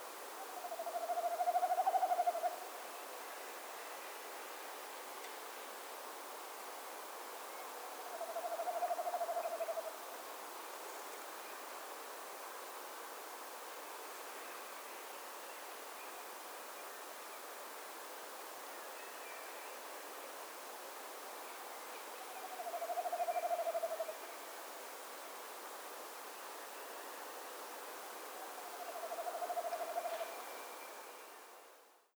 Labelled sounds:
Tawny Owl (Strix aluco)
- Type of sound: call